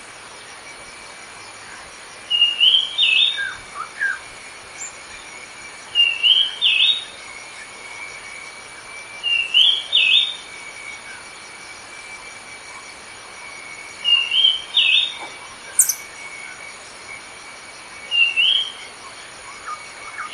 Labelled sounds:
White-chested Babbler (Pellorneum rostratum)